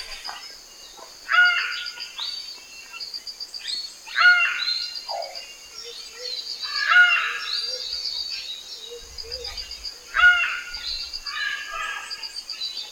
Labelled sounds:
Flores Crow (Corvus florensis)
- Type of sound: call